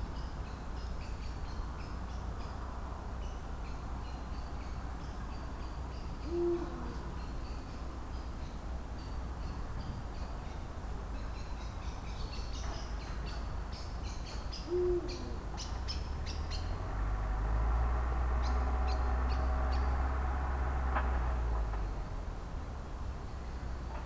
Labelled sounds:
Eurasian Eagle-Owl (Bubo bubo)
- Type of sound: song